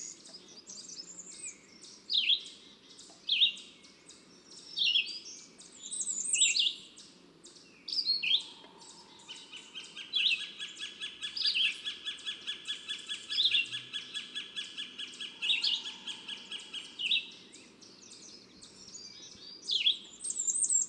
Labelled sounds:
Bay-breasted Warbler (Setophaga castanea)
- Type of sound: song